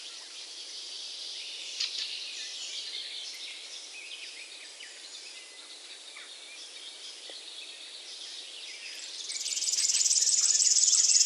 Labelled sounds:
River Warbler (Locustella fluviatilis)
- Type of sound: song